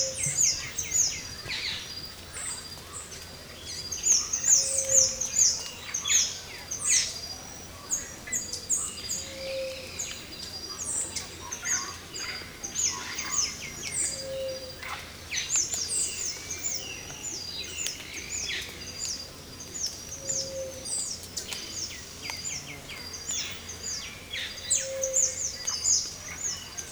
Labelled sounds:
Chestnut-vented Conebill (Conirostrum speciosum)